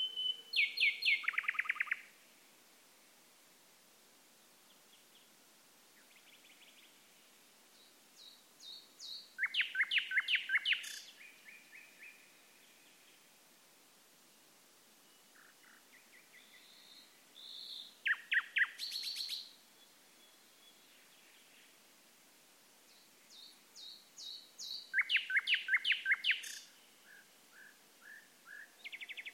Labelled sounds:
Common Nightingale (Luscinia megarhynchos)
- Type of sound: song